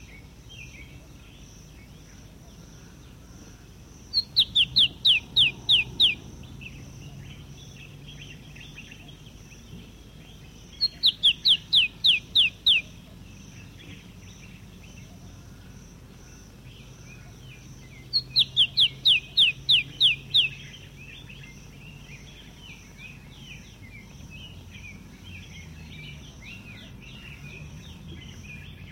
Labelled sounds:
Splendid Sunbird (Cinnyris coccinigastrus)
- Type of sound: song